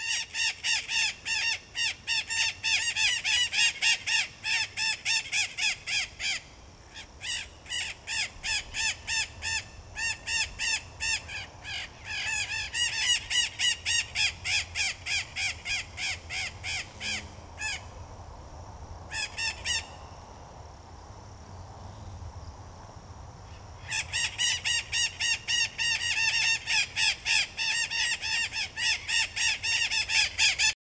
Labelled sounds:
Blue-winged Macaw (Primolius maracana)
- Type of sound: song
- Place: Porciúncula, Rio de Janeiro, Brazil
- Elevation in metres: 260
- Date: 2013-04-04 08:30
- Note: Two individuals seen feeding in the morning in an Atlantic Forest fragment